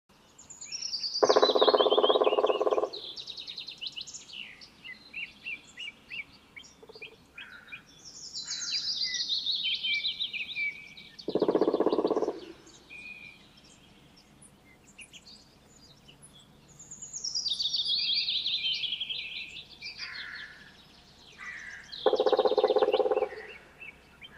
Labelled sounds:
Black Woodpecker (Dryocopus martius)
- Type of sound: drumming
- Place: Brandenburg (near Heidesee), Brandenburg, Germany
- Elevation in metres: 50
- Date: 2017-05-03 06:35